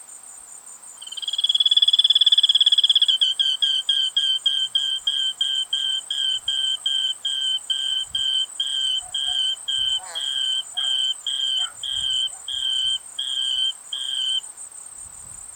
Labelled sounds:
Ocellated Crake (Micropygia schomburgkii)
- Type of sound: song
- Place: Parque Estadual do Juquery, Franco da Rocha, São Paulo, Brazil
- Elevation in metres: 750
- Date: 2019-05-23 16:00